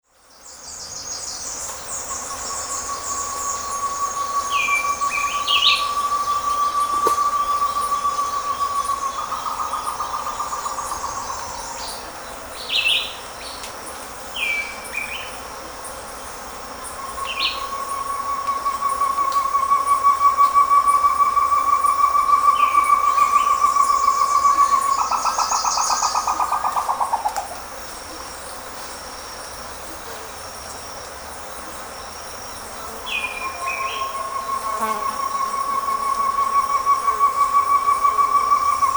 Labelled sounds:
Short-tailed Antthrush (Chamaeza campanisona)
- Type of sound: canto
- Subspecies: campanisona
- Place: Neopelma Spot, Brazil
- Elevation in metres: 920
- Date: 2020-01-25 16:00